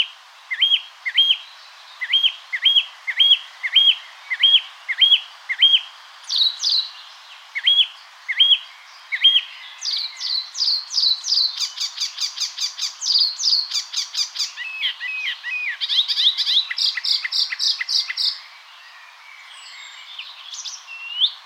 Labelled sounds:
Icterine Warbler (Hippolais icterina)
- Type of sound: song